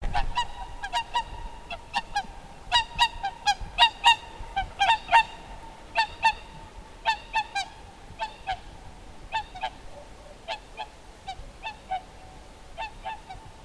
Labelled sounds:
Whooper Swan (Cygnus cygnus)
- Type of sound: flight call
- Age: adult
- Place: Gmina Żytno (near Pukarzów), Powiat radomszczański, województwo łódzkie, Poland
- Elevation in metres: 220
- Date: 2019-11-23 16:30